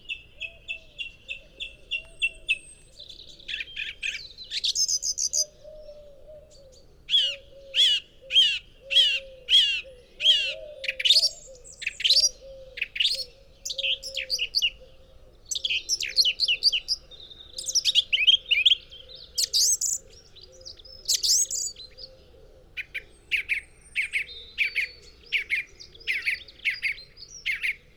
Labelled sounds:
Song Thrush (Turdus philomelos)
- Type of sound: song
- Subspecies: clarkei
- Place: Ryedale District (near Helperthorpe), North Yorkshire, England, United Kingdom
- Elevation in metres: 80
- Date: 2023-02-03 05:59